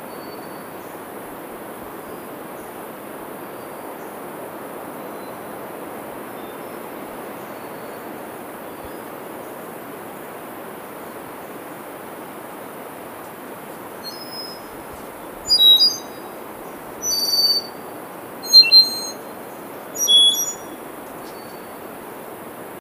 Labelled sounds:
Andean Solitaire (Myadestes ralloides)
- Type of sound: song